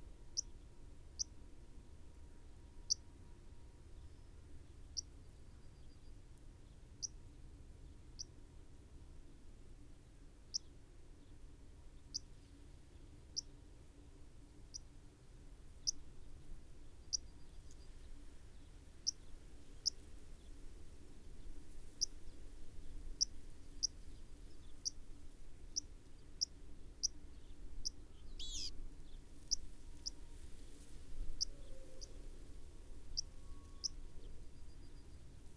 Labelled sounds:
Corn Bunting (Emberiza calandra)
- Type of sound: call